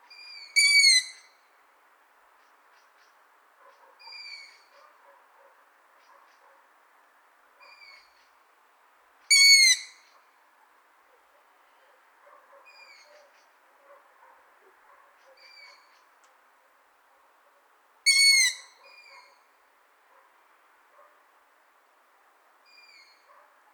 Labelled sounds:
Long-eared Owl (Asio otus)
- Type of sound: begging call